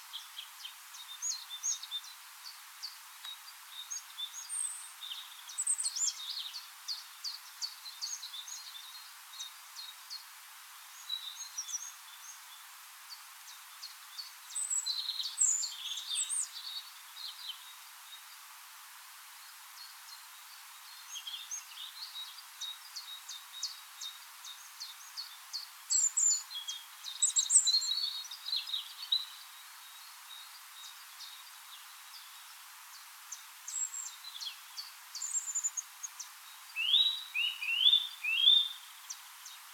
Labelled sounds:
European Robin (Erithacus rubecula)
- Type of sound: song